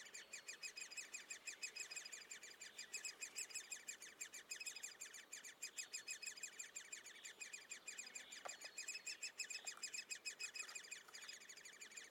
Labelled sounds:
Great Spotted Woodpecker (Dendrocopos major)
- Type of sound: begging call